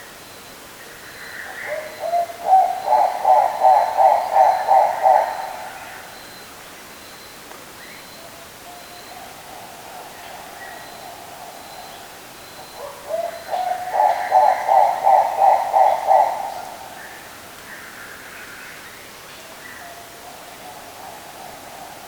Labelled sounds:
Livingstone's Turaco (Tauraco livingstonii)
- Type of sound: song